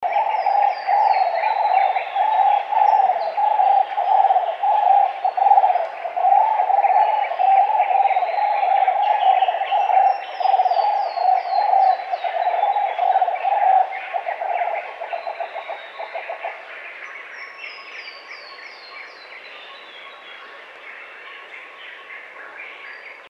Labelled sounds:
Ross's Turaco (Tauraco rossae)
- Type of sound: song
- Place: N of road, east of Rondo Resort, Kakamega Forest, Kenya
- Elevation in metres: 1600
- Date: 2018-11-24 07:36
- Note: Missed the first part of the call, a second or two